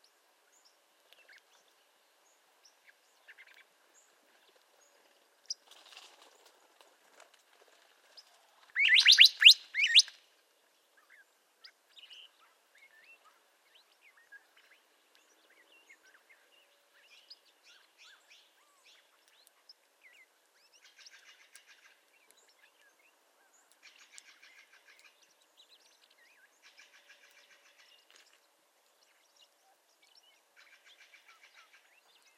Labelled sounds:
Curve-billed Thrasher (Toxostoma curvirostre)